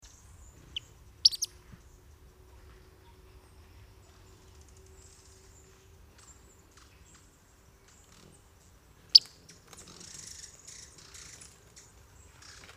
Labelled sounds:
Snowy-throated Kingbird (Tyrannus niveigularis)
- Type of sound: call
- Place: Milpe, Pichincha, Ecuador
- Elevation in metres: 1200
- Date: 2010-09-08 11:40